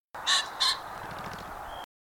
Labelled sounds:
Common Pheasant (Phasianus colchicus)
- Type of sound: call, wingflap
- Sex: male
- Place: Gränsbo Stutteri, Skåne, Sweden
- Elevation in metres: 10
- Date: 2021-05-03 12:00